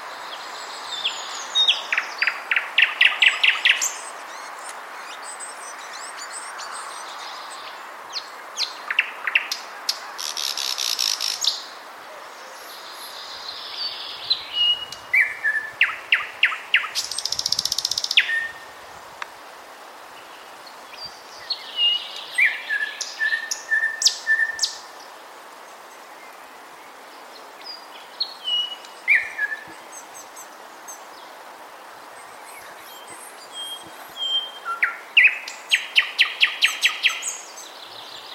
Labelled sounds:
Thrush Nightingale (Luscinia luscinia)
- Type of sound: song